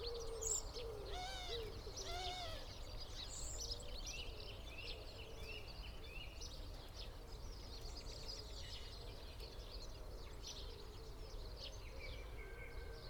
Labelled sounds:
Dunnock (Prunella modularis)
- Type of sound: song